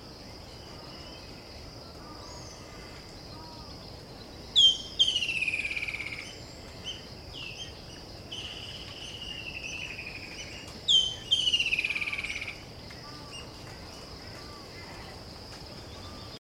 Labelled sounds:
Woodland Kingfisher (Halcyon senegalensis)
- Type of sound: song